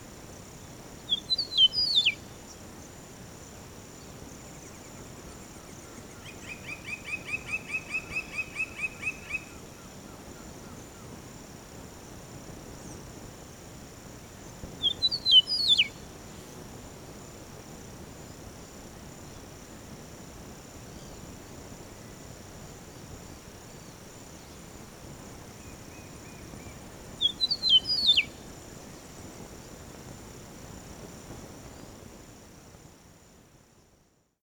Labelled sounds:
Eastern Meadowlark (Sturnella magna)